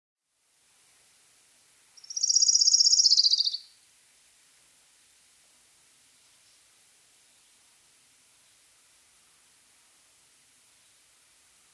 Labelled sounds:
Orange-crowned Warbler (Leiothlypis celata)
- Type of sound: song
- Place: Laguna Mountain Recreation Area, San Benito County, California, United States
- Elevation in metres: 900
- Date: 2022-03-31 13:51